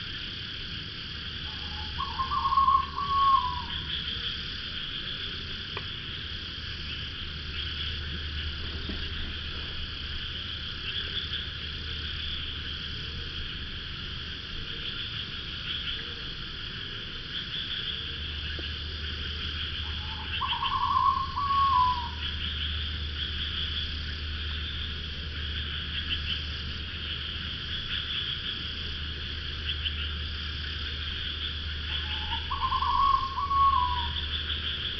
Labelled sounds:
Philippine Pitta (Erythropitta erythrogaster)
- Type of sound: song
- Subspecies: inspeculata
- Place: Beo, Kabupaten Kepulauan Talaud, Sulawesi Utara, Indonesia
- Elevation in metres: 30
- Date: 2017-07-23 09:30